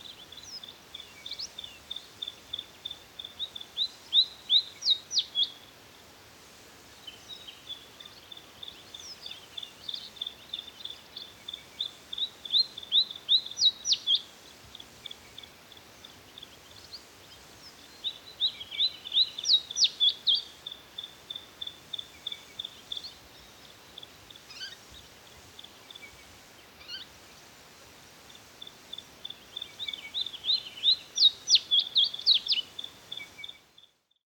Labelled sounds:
Cape Bunting (Emberiza capensis)